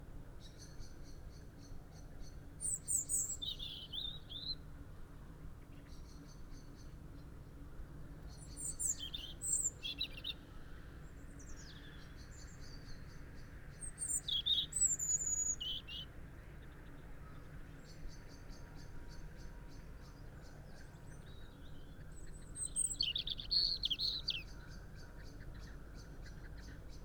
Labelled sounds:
European Robin (Erithacus rubecula)
- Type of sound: song
- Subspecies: melophilus
- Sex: male
- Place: Ryedale District, (near Weaverthorpe), North Yorkshire, England, United Kingdom
- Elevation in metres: 110
- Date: 2020-10-05 06:38